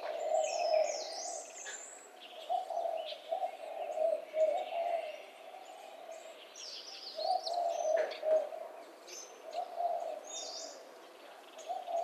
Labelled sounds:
Yellow-browed Warbler (Phylloscopus inornatus)